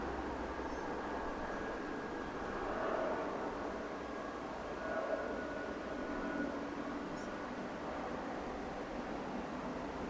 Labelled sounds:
Spotted Flycatcher (Muscicapa striata)
- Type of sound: nocturnal flight call
- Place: Burjassot, Valencia, Spain
- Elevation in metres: 40
- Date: 2020-05-02 02:30